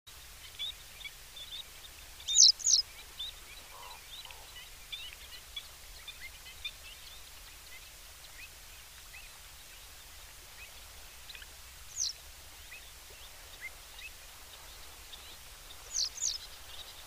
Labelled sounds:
Western Yellow Wagtail (Motacilla flava)
- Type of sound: call
- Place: salinas de bonanza, sanlúcar de barrameda, cádiz, andalucía, Spain
- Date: 2016-08-07
- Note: Grabada por audiotrampeo cerca de unas tablas de cristalización de salina donde hay praderas de almajo